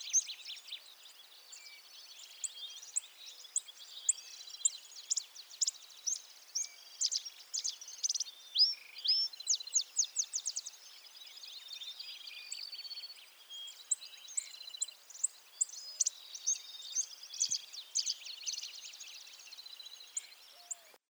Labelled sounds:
Botteri's Sparrow (Peucaea botterii)
- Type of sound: song